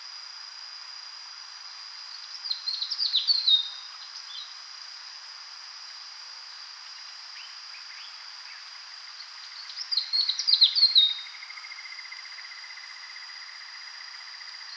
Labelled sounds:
Green Crombec (Sylvietta virens)
- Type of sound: song
- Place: Cantanha, Fulacunda, Quinara, Guinea-Bissau
- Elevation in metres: 30
- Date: 2023-06-10 09:30